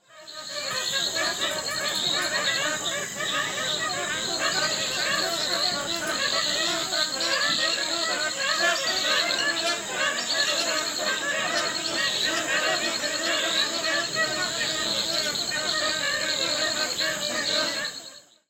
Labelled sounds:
Magpie Goose (Anseranas semipalmata)
- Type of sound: call
- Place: Carrington, Queensland, Australia
- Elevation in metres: 750
- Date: 2013-11-01 19:30
- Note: Calling in evening